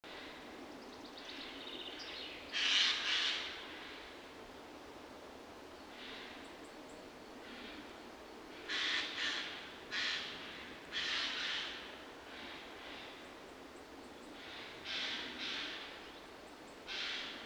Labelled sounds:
Eurasian Jay (Garrulus glandarius)
- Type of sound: alarm call
- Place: Inowłódz, Dolina Pilicy, Poland
- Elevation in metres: 180
- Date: 2012-05-04 12:25